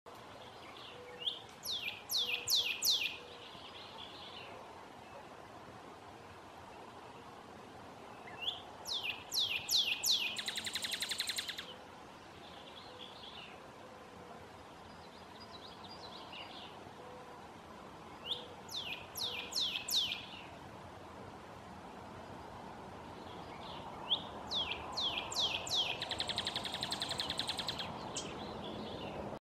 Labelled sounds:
Northern Cardinal (Cardinalis cardinalis)
- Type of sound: song
- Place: Silver City, Grant County, New Mexico, United States
- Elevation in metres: 1400
- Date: 2015-07-21 06:00